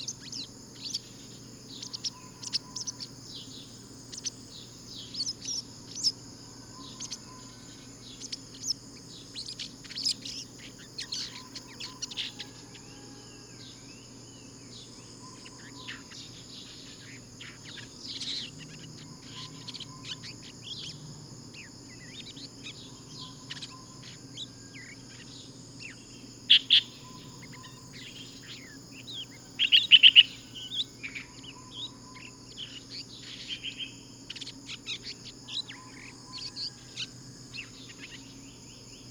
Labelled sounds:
Brown Shrike (Lanius cristatus)
- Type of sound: call
- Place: Jiji Township, Taiwan
- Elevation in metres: 260
- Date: 2020-09-29 08:00
- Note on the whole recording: include very soft, chattering calls